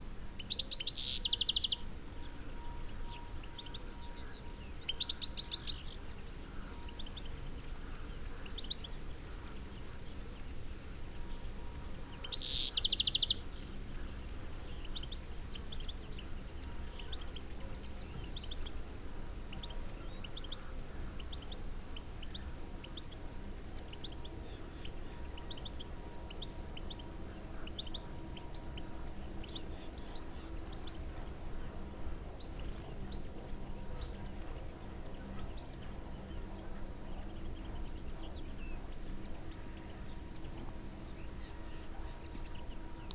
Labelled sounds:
European Goldfinch (Carduelis carduelis)
- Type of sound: call, flight call
- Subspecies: carduelis
- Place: Ryedale District, (near Helperthorpe), North Yorkshire, England, United Kingdom
- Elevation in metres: 80
- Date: 2019-07-28 05:37
- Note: Goldfinch call ... song ... not filtered ... SASS on tripod ... background noise